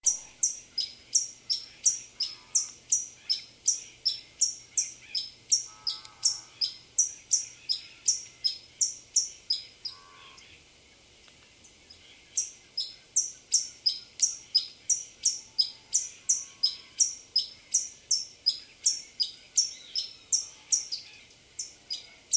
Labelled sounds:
White-vented Violetear (Colibri serrirostris)
- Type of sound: song
- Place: Ribeirãozinho, Mato Grosso, Brazil
- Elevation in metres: 500
- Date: 2012-08-04 06:00